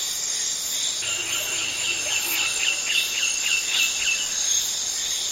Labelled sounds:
Red-cheeked Parrot (Geoffroyus geoffroyi)
- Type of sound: flight call
- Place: Weda, Central Halmahera, North Maluku, Indonesia
- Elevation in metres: 200
- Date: 2013-09-16 10:30